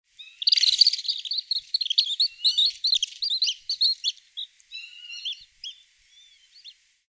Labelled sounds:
Temminck's Stint (Calidris temminckii)
- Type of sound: call
- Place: Gmina Leszno (near Leszno), warszawski zachodni, mazowieckie, Poland
- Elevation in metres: 90
- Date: 2015-05-14 19:00
- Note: 4 birds